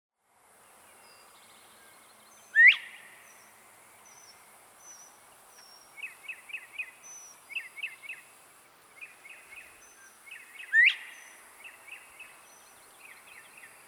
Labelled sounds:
Northern Bobwhite (Colinus virginianus)
- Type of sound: call
- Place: Three Lakes WMA, Kenansville, Osceola, Florida, United States
- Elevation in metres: 20
- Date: 2014-06-12 13:39
- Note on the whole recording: open pine forest